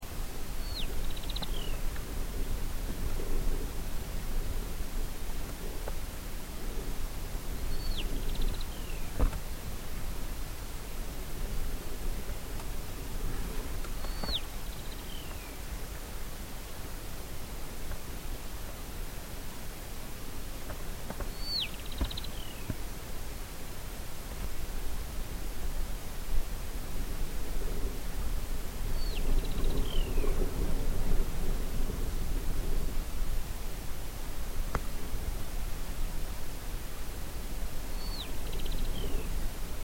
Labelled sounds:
African Rock Pipit (Anthus crenatus)
- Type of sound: call
- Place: Graaff-Reinet, Western District, Eastern Cape, South Africa
- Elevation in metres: 1300
- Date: 2016-05-15 08:00